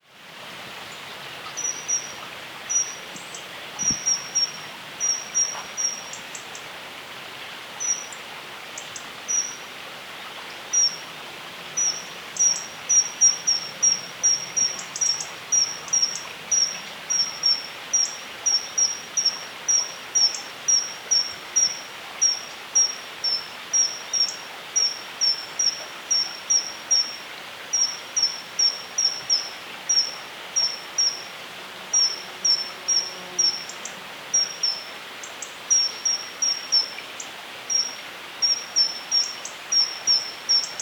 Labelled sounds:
Dunnock (Prunella modularis)
- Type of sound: alarm call, call
- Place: Hoya de Huesca/Plana de Uesca (near Agüero), Huesca, Aragón, Spain
- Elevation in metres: 650
- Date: 2021-02-02 13:30